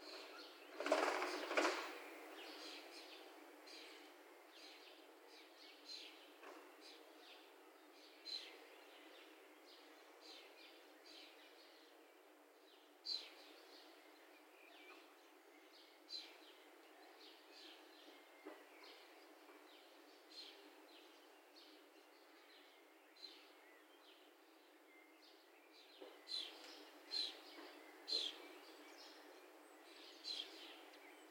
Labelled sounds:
House Sparrow (Passer domesticus)